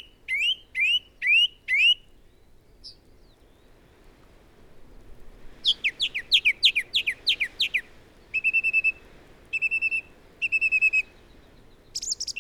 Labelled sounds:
Song Thrush (Turdus philomelos)
- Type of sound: song